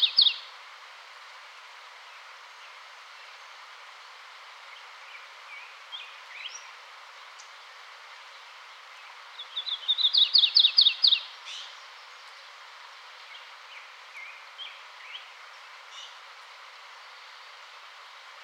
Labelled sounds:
Painted Whitestart (Myioborus pictus)
- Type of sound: song